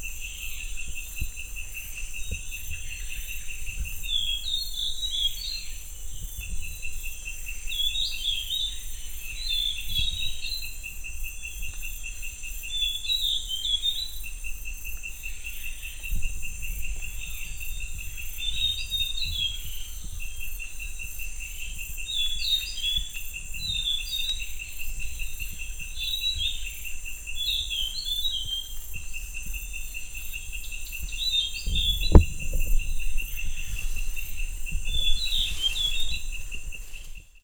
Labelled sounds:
Forest Robin (Stiphrornis erythrothorax)
- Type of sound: song